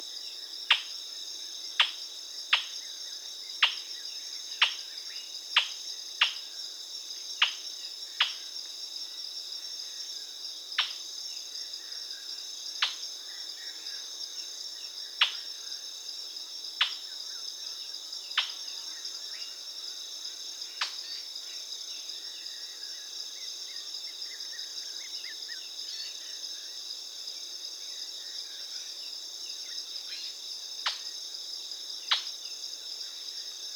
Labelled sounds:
Western Nicator (Nicator chloris)
- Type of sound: call
- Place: Ngogo Research Camp, Kibale National Park, Kabarole, Western Region, Uganda
- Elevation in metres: 1400
- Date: 2013-03-06 17:30